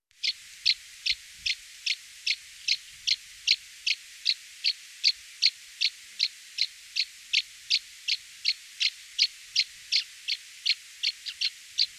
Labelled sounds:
Jalca Tapaculo (Scytalopus frankeae)
- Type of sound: song
- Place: Apaya-Andamarca road, Junín, Peru
- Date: 2008-08-06 11:30
- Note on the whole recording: ID certainty 100%. (Archiv. tape 538 side A track 58 seq. A)